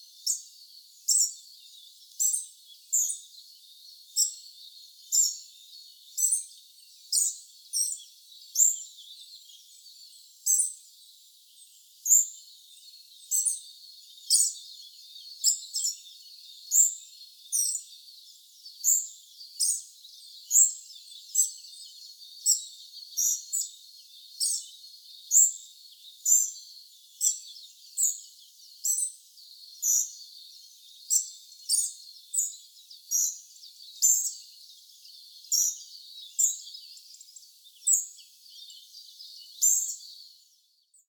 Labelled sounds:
Spotted Flycatcher (Muscicapa striata)
- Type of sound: song